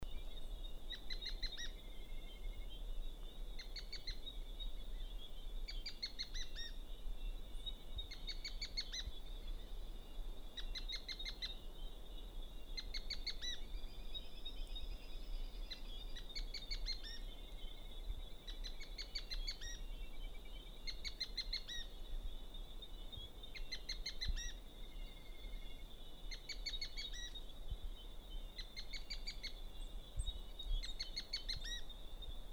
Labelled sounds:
Rusty-headed Spinetail (Synallaxis fuscorufa)
- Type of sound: song
- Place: Casa del Páramo (frente a Cebolletas), Sierra Nevada de Santa Marta, Ciénaga, Magdalena, Colombia
- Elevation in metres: 3123
- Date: 2015-12-14 14:30